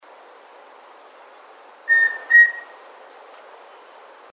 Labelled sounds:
Rufous-breasted Antthrush (Formicarius rufipectus)
- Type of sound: song
- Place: Distrito Metropolitano de Quito, Pichincha, Paz de las aves, Ecuador
- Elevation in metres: 1900
- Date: 2012-12-29 08:30